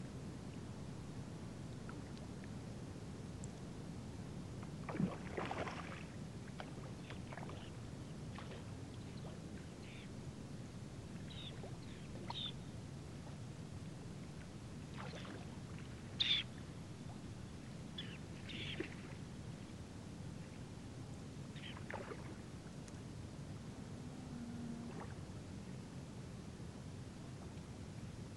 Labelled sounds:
Dunlin (Calidris alpina)
- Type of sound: nocturnal flight call, wingbeats
- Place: Ballyvoge, Cork, County Cork, Ireland
- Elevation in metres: 50
- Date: 2022-02-03 01:18